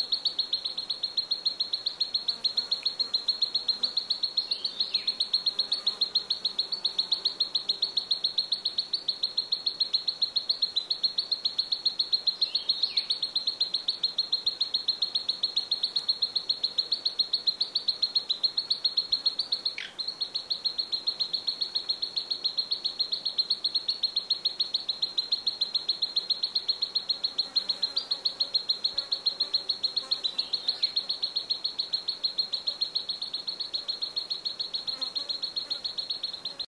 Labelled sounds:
Collared Bush Robin (Tarsiger johnstoniae)
- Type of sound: call